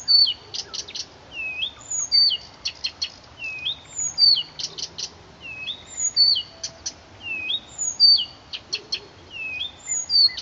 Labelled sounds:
Blyth's Reed Warbler (Acrocephalus dumetorum)
- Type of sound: song